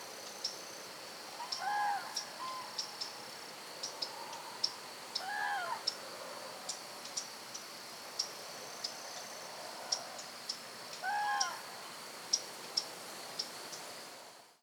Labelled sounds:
Cetti's Warbler (Cettia cetti)
- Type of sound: call